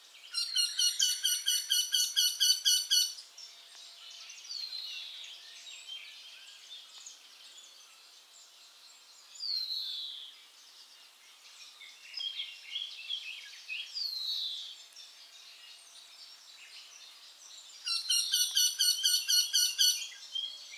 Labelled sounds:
Eurasian Wryneck (Jynx torquilla)
- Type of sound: song
- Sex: male
- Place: Felchowsee, Germany
- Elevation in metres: 40
- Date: 2023-06-01 08:30